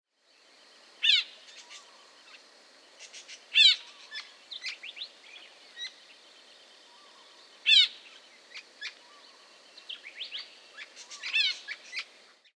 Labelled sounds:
White-breasted Woodswallow (Artamus leucorynchus)
- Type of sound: call
- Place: Mount Wood Homestead area, Sturt NP, New South Wales, Australia
- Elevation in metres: 130
- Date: 2020-08-28 16:30